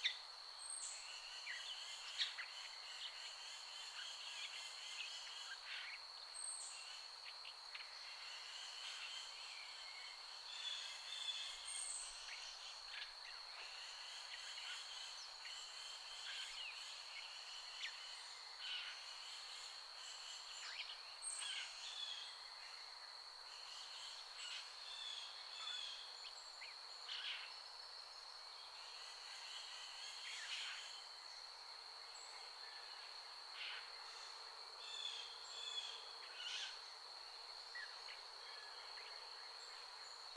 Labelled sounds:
Grey Catbird (Dumetella carolinensis)
- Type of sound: subsong